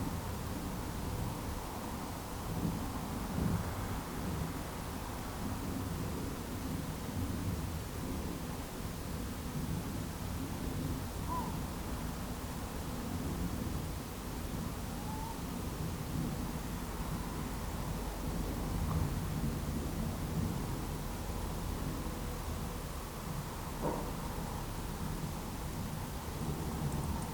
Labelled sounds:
Eurasian Bittern (Botaurus stellaris)
- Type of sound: nocturnal flight call